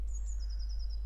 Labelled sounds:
Eurasian Blue Tit (Cyanistes caeruleus)
- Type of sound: song
- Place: Verrone, Biella, Piedmont, Italy
- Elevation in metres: 260
- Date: 2014-03-12 08:30